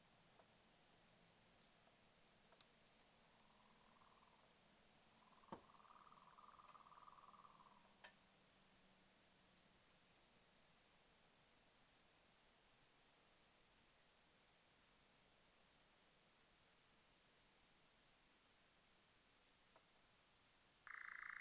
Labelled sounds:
European Nightjar (Caprimulgus europaeus)